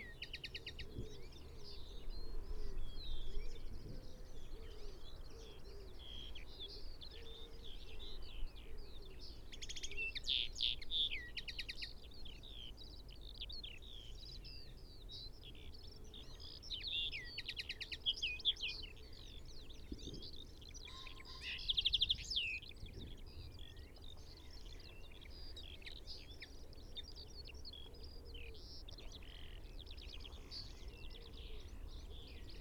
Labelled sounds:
Common Linnet (Linaria cannabina)
- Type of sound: song